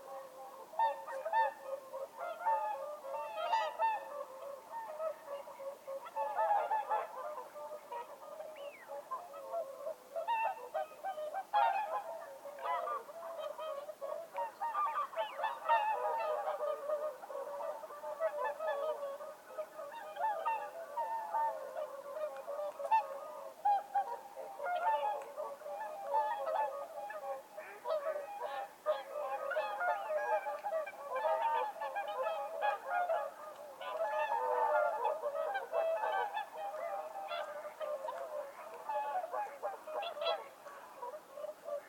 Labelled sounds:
Whooper Swan (Cygnus cygnus)